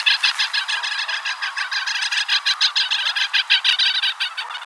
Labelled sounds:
Southern Lapwing (Vanellus chilensis)
- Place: Ushuaia, Ushuaia Department, Tierra del Fuego Province, Argentina
- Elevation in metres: 0
- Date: 2023-02-20 17:00